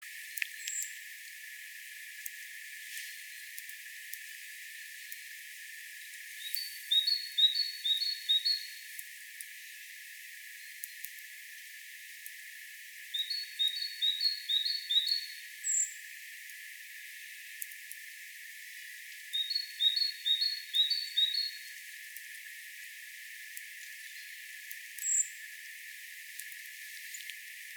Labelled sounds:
Great Tit (Parus major)
- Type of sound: song
- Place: Cheboksary, gorod Cheboksary, Chuvash Republic, Russian Federation
- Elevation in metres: 140
- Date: 2014-03-11 15:00